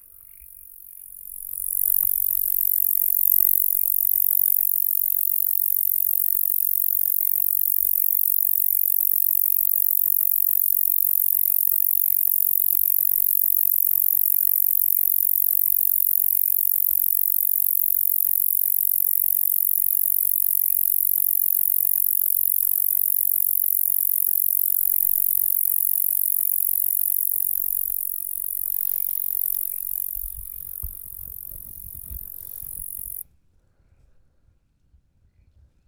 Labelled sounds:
Large Conehead (Ruspolia nitidula)
- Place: Açude de Vale Travessos, Beja, Portugal
- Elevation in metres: 150
- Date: 2022-12-23 18:30